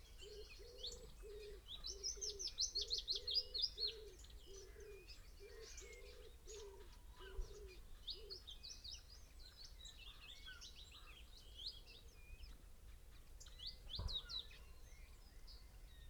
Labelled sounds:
Willow Warbler (Phylloscopus trochilus)